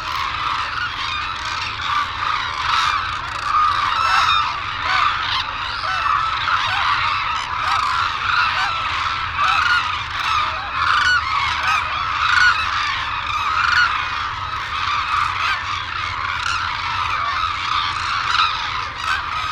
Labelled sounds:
Hooded Crane (Grus monacha)